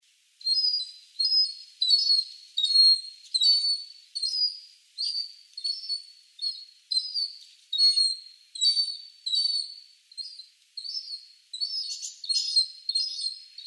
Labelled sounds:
Lesser Black-backed Gull (Larus fuscus)
- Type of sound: begging call
- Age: juvenile
- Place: Zuidoost Singelsgracht e.o., Den Haag, ZH, Netherlands
- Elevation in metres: 0
- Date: 2013-09-01 08:40
- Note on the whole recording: Same juvenile as XC146565. Sometimes still being fed. Recording distance c. 15m